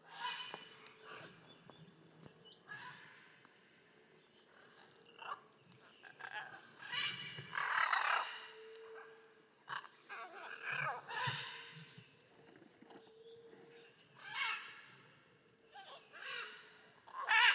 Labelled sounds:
Military Macaw (Ara militaris)
- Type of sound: call